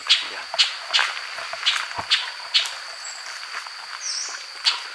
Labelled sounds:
Puff-throated Bulbul (Alophoixus pallidus)
- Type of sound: call
- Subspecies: pallidus
- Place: Jianfengling, Hainan Sheng, China
- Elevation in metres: 900
- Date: 2018-12-07 07:30
- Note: harsh calls